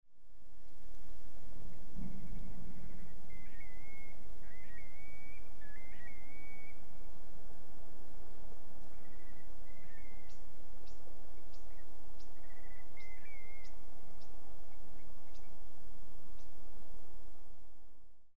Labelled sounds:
Grey Plover (Pluvialis squatarola)
- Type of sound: call
- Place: Akcja Siemianowka Bird Ringing Station (near Siemianowka), Podlaskie Voivodeship, Poland
- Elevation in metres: 150
- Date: 2020-10-28 21:00